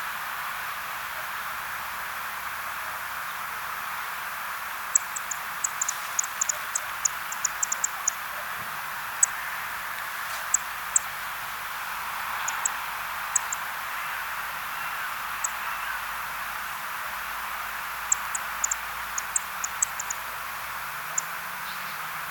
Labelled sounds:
Cirl Bunting (Emberiza cirlus)
- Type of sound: call